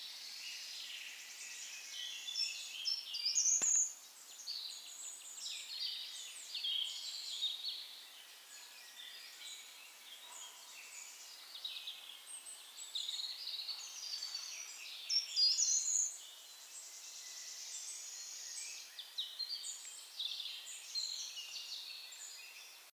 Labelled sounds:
Short-toed Treecreeper (Certhia brachydactyla)
- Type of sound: song